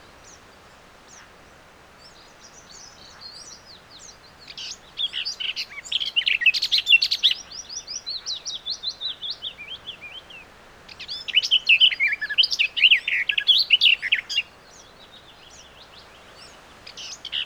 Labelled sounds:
Garden Warbler (Sylvia borin)